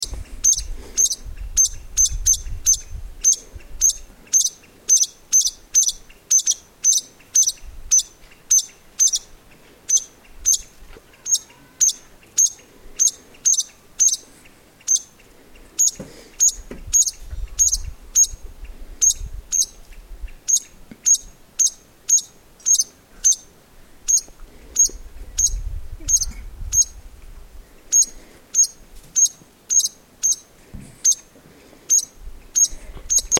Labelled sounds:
Streaked Laughingthrush (Trochalopteron lineatum)
- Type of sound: call
- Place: Near Pangot, Uttarakhand, India
- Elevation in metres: 2000
- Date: 2011-01-30